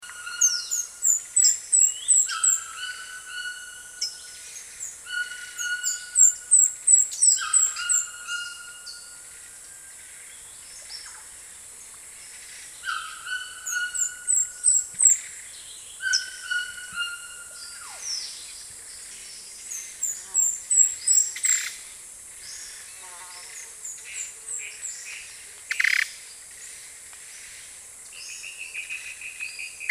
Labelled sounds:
Speckled Spinetail (Cranioleuca gutturata)
- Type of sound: song
- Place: Yasuní Research Station, Parque Nacional Yasuní, Orellana, Ecuador
- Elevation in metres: 250
- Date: 2010-08-23 11:20
- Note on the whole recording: from a pair low in spiny palms along the edge of a cocha